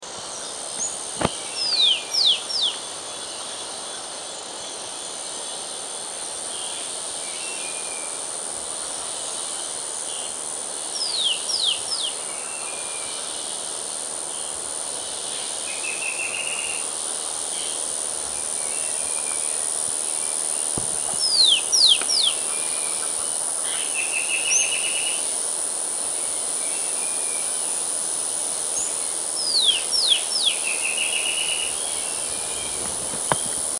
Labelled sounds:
Russet Antshrike (Thamnistes anabatinus)
- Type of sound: song
- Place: Arenal Observatory Lodge, Fortuna, Costa Rica
- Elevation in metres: 750
- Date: 2019-07-16 08:00